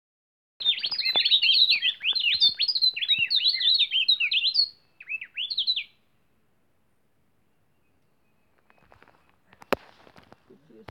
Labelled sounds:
Hermit Wood Wren (Henicorhina anachoreta)
- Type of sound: song
- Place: Cuchilla San Lorenzo. Sierra Santa Marta, Colombia
- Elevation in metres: 2700
- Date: 2017-01-17 08:30